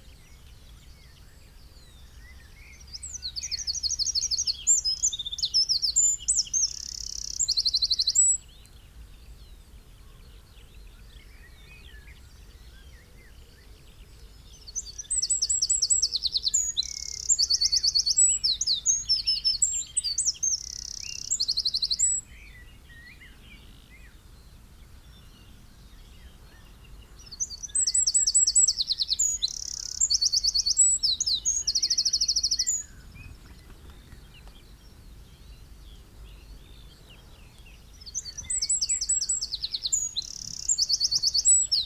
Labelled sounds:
Eurasian Wren (Troglodytes troglodytes)
- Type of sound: song